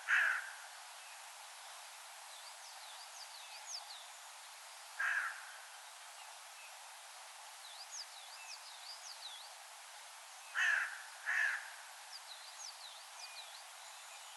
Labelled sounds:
Carrion Crow (Corvus corone)
- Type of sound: call